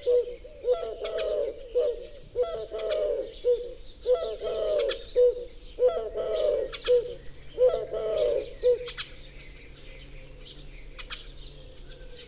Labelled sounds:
Eurasian Tree Sparrow (Passer montanus)
- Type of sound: song